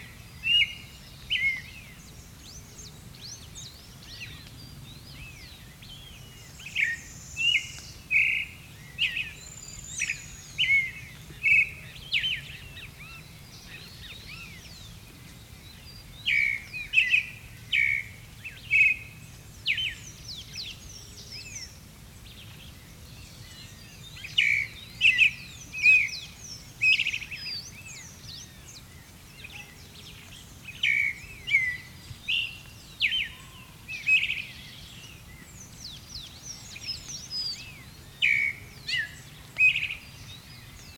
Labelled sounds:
Creamy-bellied Thrush (Turdus amaurochalinus)
- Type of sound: song